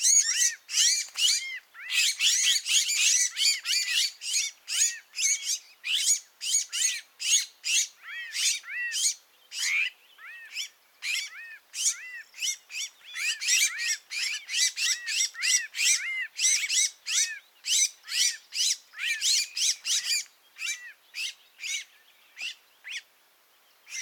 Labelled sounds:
Iberian Magpie (Cyanopica cooki)